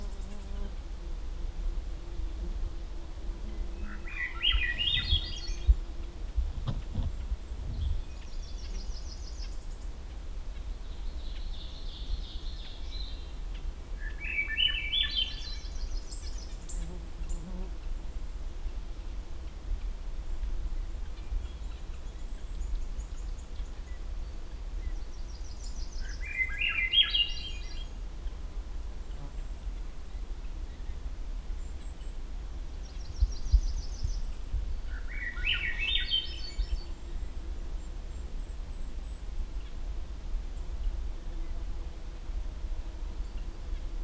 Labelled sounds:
Swainson's Thrush (Catharus ustulatus)
- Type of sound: song
- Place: Boy Scout Road, Oquossoc, Franklin County, Maine, United States
- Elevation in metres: 460
- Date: 2020-06-09 12:00
- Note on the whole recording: Bird was not seen but seemed pretty stationary. Trimmed and amplified